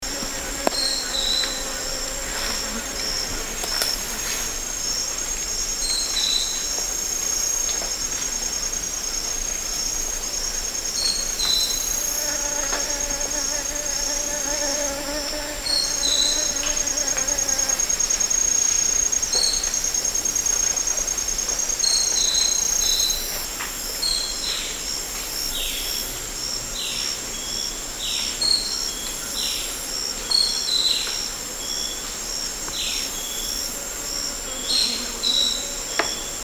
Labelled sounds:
Short-tailed Pygmy Tyrant (Myiornis ecaudatus)
- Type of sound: call, song
- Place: Dekma, Santa Cruz, Bolivia
- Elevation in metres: 220
- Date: 2019-12-16 08:06
- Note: the latter part of the track (from 23 sec) was taken after playback of the first part. The bird, I thought first insects, were in high forest with dense undergrowth